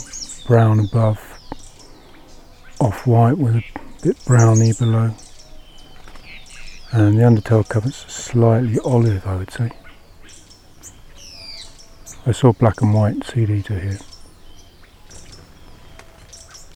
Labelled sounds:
Sooty Grassquit (Asemospiza fuliginosa)
- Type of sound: song